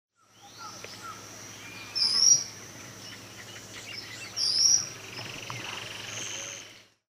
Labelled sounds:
Ochre-lored Flatbill (Tolmomyias flaviventris)
- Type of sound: call
- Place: Sabanitas, Inirida, Guainia, Colombia
- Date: 2021-11-23 07:00